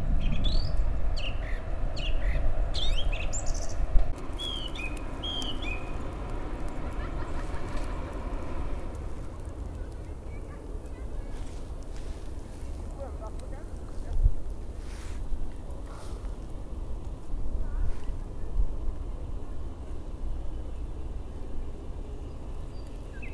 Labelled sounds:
Song Thrush (Turdus philomelos)
- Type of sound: song